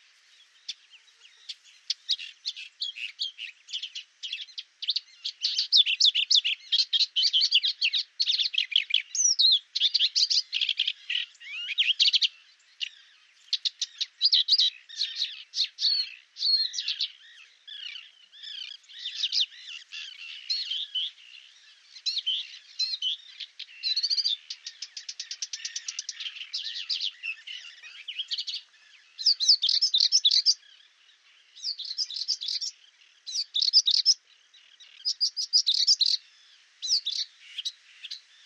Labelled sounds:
Manchurian Reed Warbler (Acrocephalus tangorum)
- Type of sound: song